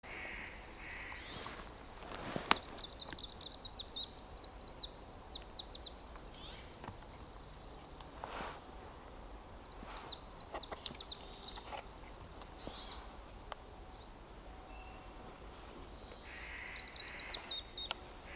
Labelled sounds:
Greenish Warbler (Phylloscopus trochiloides)
- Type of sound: song
- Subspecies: viridanus
- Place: Gorod Noyabr'sk, Yamalo-Nenetskiy, Russian Federation
- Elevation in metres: 90
- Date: 2018-06-12 09:00